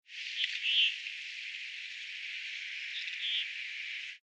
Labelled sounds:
Common Goldeneye (Bucephala clangula)
- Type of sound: call
- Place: Grevelingenmeer, Zeeland, Netherlands
- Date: 2008-02-16 12:00
- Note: Calls during display, quite far away on the water